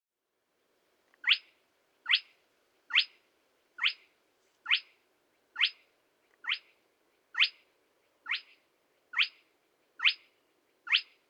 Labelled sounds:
Spotted Crake (Porzana porzana)
- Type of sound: song
- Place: Hedvigsnäs, Tibro, Västergötland, Sweden
- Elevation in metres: 120
- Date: 2016-07-05 00:03